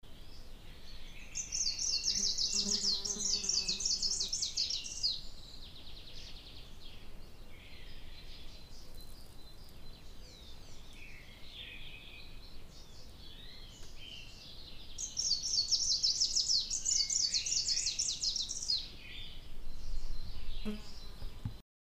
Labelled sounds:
Greenish Warbler (Phylloscopus trochiloides)
- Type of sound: Song
- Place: Odnoga-Kuźmy, woj.podlaskie, Poland
- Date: 2011-06-05 15:05